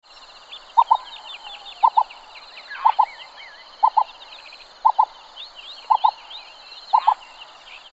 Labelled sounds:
Black Coucal (Centropus grillii)
- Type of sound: song
- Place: Kamfinsa Area, Copperbelt Province, Zambia
- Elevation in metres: 1200
- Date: 2020-02-18